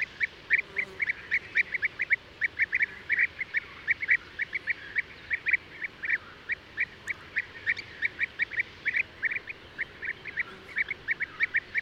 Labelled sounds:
European Bee-eater (Merops apiaster)
- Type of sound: song